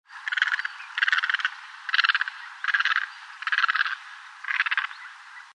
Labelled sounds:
Great Egret (Ardea alba)
- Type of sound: aggression, flight call
- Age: adult
- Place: Powiat bełchatowski, województwo łódzkie, Poland
- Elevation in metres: 200
- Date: 2020-08-20 18:00
- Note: to other bird